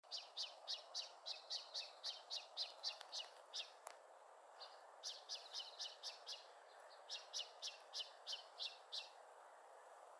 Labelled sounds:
Greater Double-collared Sunbird (Cinnyris afer)
- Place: Knysna Local Municipality (near Sedgefield), Garden Route District Municipality, Western Cape, South Africa
- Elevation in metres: 10
- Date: 2023-12-20 20:00